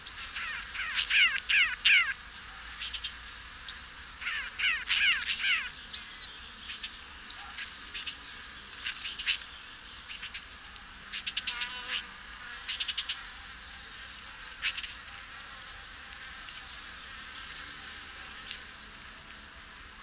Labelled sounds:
Boucard's Wren (Campylorhynchus jocosus)
- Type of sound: call, song
- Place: Santa María Atzompa, Santa María Atzompa, Oaxaca, Mexico
- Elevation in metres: 1700
- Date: 2020-12-24 08:00